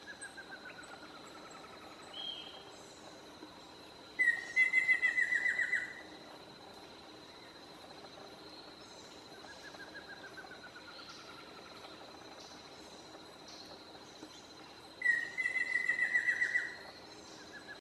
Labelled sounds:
Mayan Antthrush (Formicarius moniliger)
- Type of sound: song
- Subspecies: moniliger
- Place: Tikal National Park, Peten, Guatemala
- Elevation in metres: 300
- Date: 2016-10-25 07:00